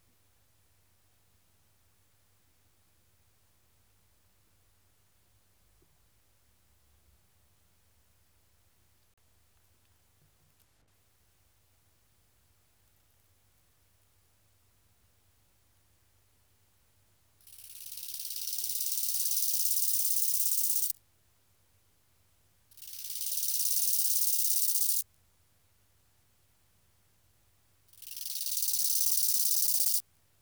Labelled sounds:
Chorthippus biguttulus
- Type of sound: calling song